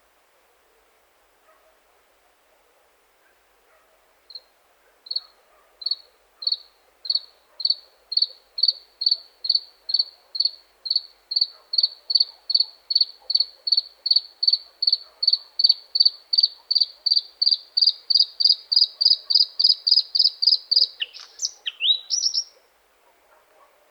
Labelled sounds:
Bluethroat (Luscinia svecica)
- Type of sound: song